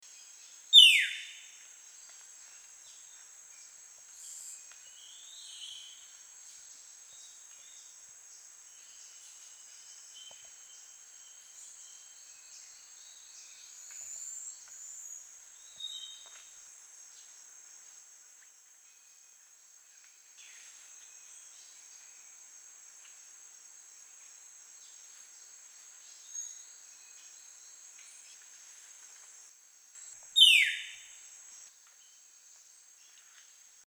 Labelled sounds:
Rufous Piha (Lipaugus unirufus)
- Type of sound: call
- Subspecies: unirufus
- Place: Esquinas lodge, Piedras Blancas NP, Puntarenas, Costa Rica
- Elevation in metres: 260
- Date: 2016-12-13 10:20
- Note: Presumably same indivudual as XC411336